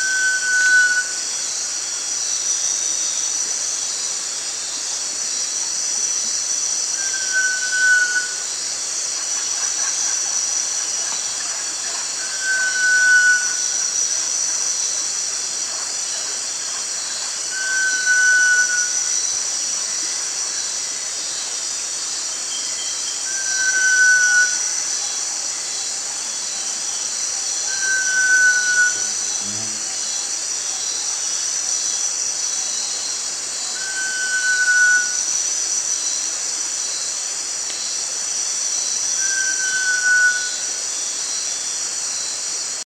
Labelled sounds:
Sunbittern (Eurypyga helias)
- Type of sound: song